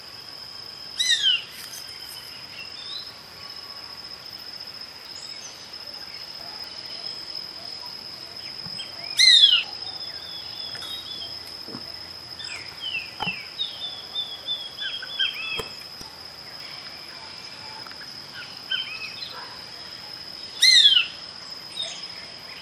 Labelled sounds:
Crane Hawk (Geranospiza caerulescens)
- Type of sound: song
- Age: adult
- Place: Reserva do Setor Sítio de Recreio Caraíbas-Goiânia, Goiás, Brazil
- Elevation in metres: 750
- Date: 2021-11-20 7:11